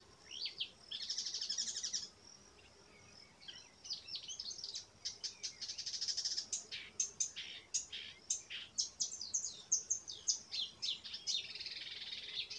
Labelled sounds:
Marsh Warbler (Acrocephalus palustris)
- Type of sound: song
- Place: Zoljani, Općina Oprisavci, Brodsko-posavska županija, Croatia
- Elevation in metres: 80
- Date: 2020-05-23 12:30